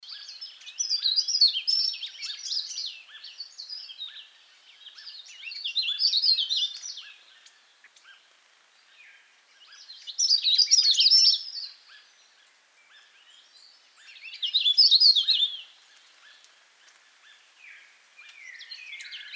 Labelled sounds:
Lompobattang Leaf Warbler (Phylloscopus sarasinorum)
- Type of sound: song
- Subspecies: nesophilus
- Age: adult
- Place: Wolo, Kolaka Regency, South East Sulawesi, Indonesia
- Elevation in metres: 1890
- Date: 2018-09-20 06:33